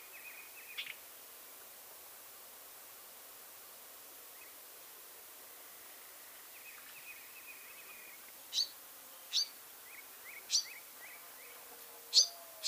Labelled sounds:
Bewick's Wren (Thryomanes bewickii)